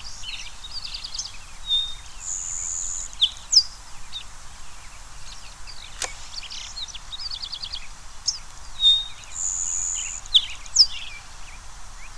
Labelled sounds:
Sierra Madre Sparrow (Xenospiza baileyi)
- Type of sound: song